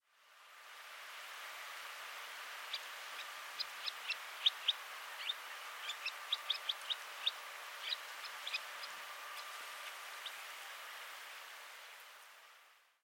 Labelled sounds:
Little Tern (Sternula albifrons)
- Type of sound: flight call
- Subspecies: sinensis
- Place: Nanpu sea wall, Tangshan, Hebei, China
- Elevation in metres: 0
- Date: 2013-04-22 08:00
- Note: calls from pair taking off